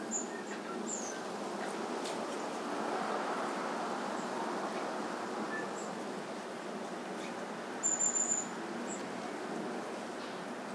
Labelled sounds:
Long-tailed Tit (Aegithalos caudatus)
- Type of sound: call